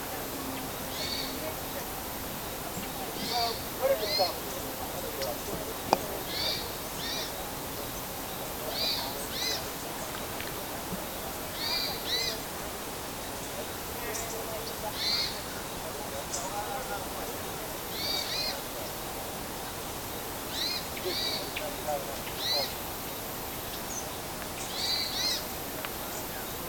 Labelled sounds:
Hermit Thrush (Catharus guttatus)
- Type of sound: call